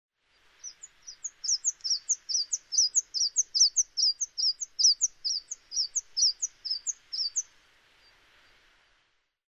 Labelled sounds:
White-browed Scrubwren (Sericornis frontalis)
- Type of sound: song
- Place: Point Addis, Victoria, Australia
- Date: 2023-10-13 07:00